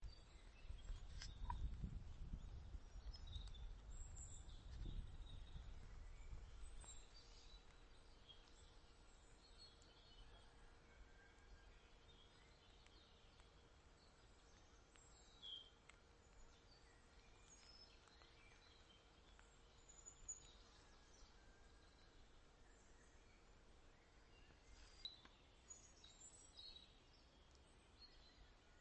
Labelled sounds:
European Robin (Erithacus rubecula)
- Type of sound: song
- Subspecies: rubecula
- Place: Płaza Dolna II. (near Płaza), Powiat chrzanowski, Małopolskie, Poland
- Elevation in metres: 360
- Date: 2021-05-01 11:45